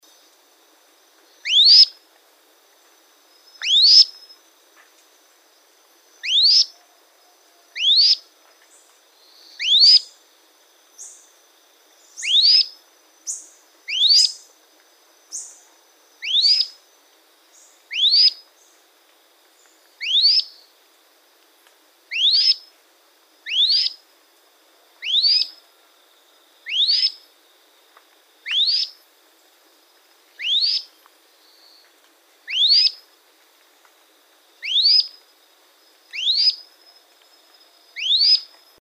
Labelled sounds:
Blue-crowned Manakin (Lepidothrix coronata)
- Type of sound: call
- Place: Tunnel near Tarapoto, San Martin, Peru
- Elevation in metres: 1100
- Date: 2009-12-24 09:45
- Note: calls from a female plumaged bird